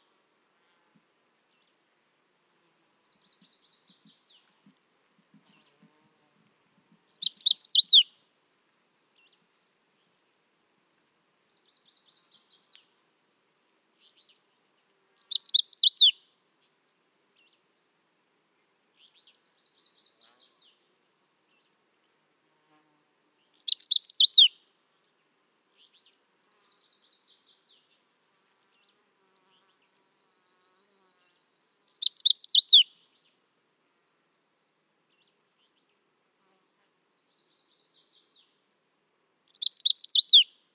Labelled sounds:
Magnolia Warbler (Setophaga magnolia)
- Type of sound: song